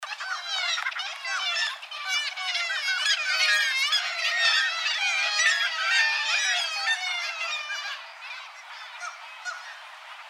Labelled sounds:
Black-legged Kittiwake (Rissa tridactyla)
- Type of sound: call
- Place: Kiberg, Vardø kommune, Troms og Finnmark, Norway
- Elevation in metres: 0
- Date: 2022-03-07 12:00
- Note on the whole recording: Recorded with MKR400 and Tentacle Track E at 32bit. Wild noise reduced in post